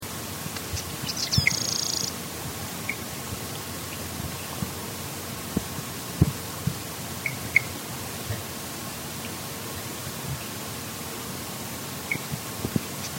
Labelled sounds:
Grass Wren (Cistothorus platensis)
- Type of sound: song
- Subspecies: tucumanus
- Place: Old rd Cochabamba - V. Tunari, Camp 1; Carrasco NP, Cochabamba, Bolivia
- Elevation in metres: 2500
- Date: 1997-10-21 7:54
- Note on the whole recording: After playback. Bird sang from a grassy slope with some bamboo. At 3350 m. Scores for one phrase, several types present